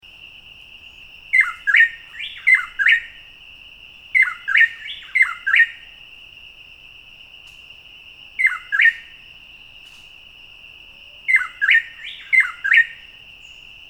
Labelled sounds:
Rosy Thrush-tanager (Rhodinocichla rosea)
- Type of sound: song
- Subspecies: harterti
- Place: Clarita Botero, Ibagué, Tolima, Colombia
- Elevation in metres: 1700
- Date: 2011-07-01 07:50
- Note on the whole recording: natural vocalization; song from a pair of birds